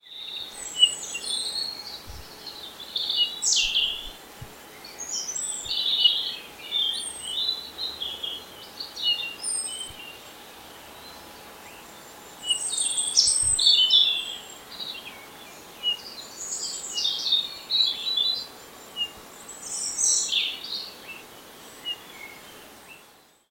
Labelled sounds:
Eurasian Bullfinch (Pyrrhula pyrrhula)
- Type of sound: call
- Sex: male
- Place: Saint-Gilles-Vieux-Marché, Côtes-d'Armor, Bretagne, France
- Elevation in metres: 200
- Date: 2021-04-08 11:30